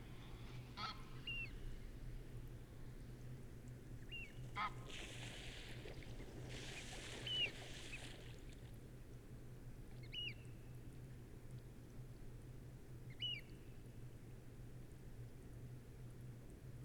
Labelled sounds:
Greylag Goose (Anser anser)